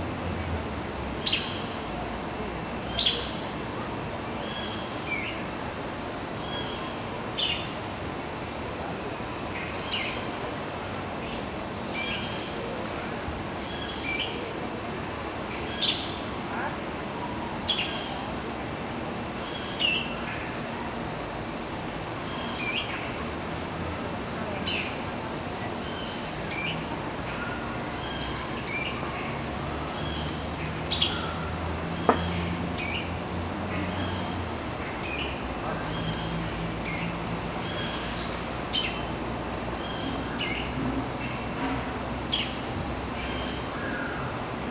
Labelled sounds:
Summer Tanager (Piranga rubra)
- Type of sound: song